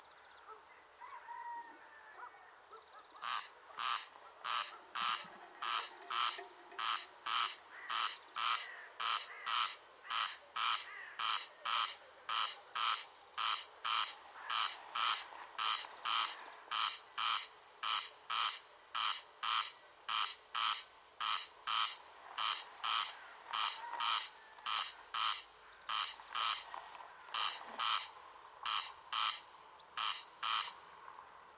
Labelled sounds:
Corn Crake (Crex crex)
- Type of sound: song
- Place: Selva di Progno, Verona, Veneto, Italy
- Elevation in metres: 1200
- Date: 2014-07-19 06:00